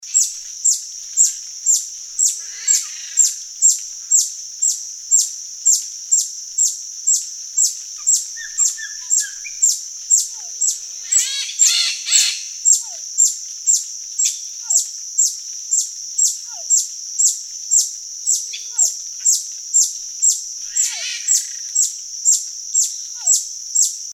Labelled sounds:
Planalto Hermit (Phaethornis pretrei)
- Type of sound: canto
- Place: Área 8 - Consultoria Terracal, Guadalupe-PI, Piauí, Brazil
- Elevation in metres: 140
- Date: 2015-03-20 06:05